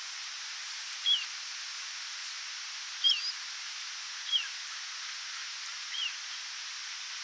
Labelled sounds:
Little Ringed Plover (Charadrius dubius)
- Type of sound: call
- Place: Arrondissement de Narbonne (near Narbonne), Aude, Occitanie, France
- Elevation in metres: 0
- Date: 2021-07-27 06:30